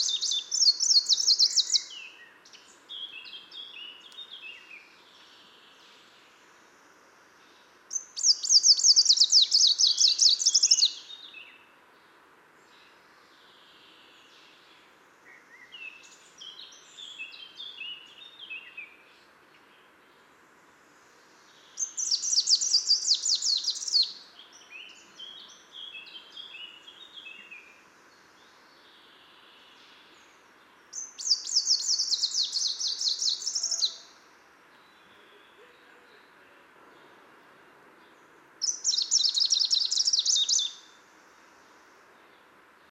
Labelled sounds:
Greenish Warbler (Phylloscopus trochiloides)
- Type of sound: song